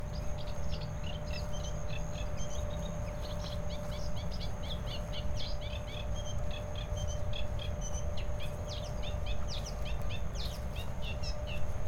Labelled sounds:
Eurasian Reed Warbler (Acrocephalus scirpaceus)
- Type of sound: call, song
- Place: Tarragonès (near Vilaseca), Tarragona, Cataluña, Spain
- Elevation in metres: 20
- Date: 2020-06-29 09:30